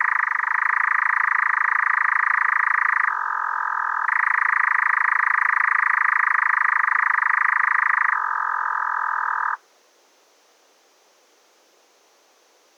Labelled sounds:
European Nightjar (Caprimulgus europaeus)